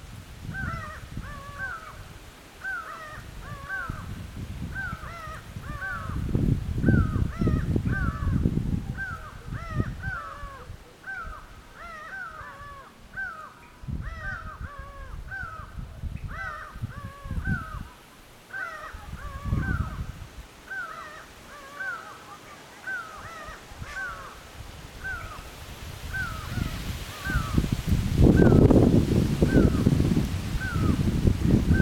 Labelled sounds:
Laughing Falcon (Herpetotheres cachinnans)